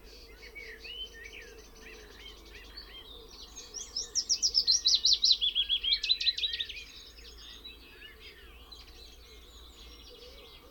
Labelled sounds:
Willow Warbler (Phylloscopus trochilus)
- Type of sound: song